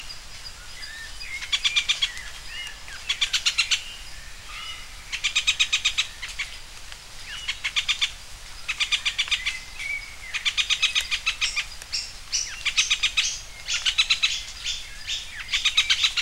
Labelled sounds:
Black-capped Antwren (Herpsilochmus atricapillus)
- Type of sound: call
- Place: Chapada de Araripe, Ceará, Brazil
- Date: 2004-01-29 07:30
- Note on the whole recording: ID certainty 100%. (Archiv. tape 304 side A track 9 seq. A)